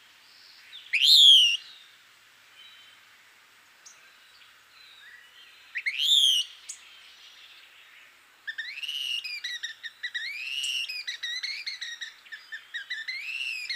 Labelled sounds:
Thick-billed Kingbird (Tyrannus crassirostris)
- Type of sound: call